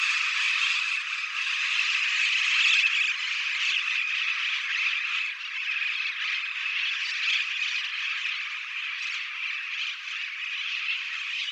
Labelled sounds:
Slender-billed Parakeet (Enicognathus leptorhynchus)
- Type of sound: call
- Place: Los Muermos, Llanquihue, X Región, Chile
- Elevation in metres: 100
- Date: 2015-04-23 15:00